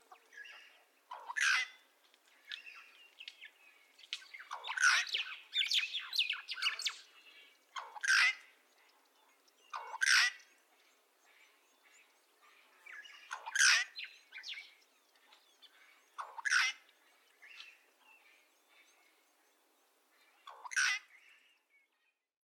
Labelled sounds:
Burchell's Starling (Lamprotornis australis)
- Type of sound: call
- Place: Pomfret (near Bray), Bophirima, North West, South Africa
- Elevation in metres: 1000
- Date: 2022-04-12 13:00